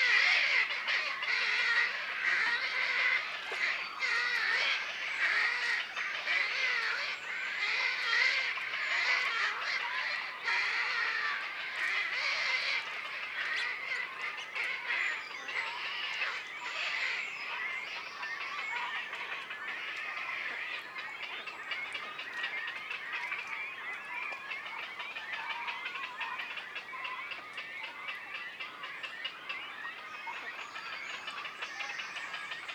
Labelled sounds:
Black-crowned Night Heron (Nycticorax nycticorax)
- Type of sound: begging call